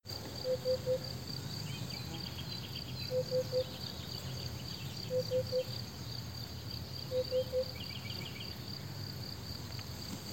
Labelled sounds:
Eurasian Hoopoe (Upupa epops)
- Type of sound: song
- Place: Cuenca Alta del Manzanares (near Soto del Real), Madrid, Comunidad de Madrid, Spain
- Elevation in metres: 1100
- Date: 2020-05-22 9:34